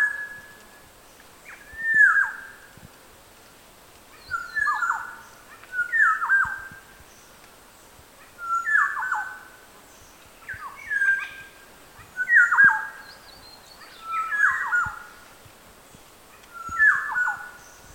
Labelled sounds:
Maroon Oriole (Oriolus traillii)
- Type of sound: song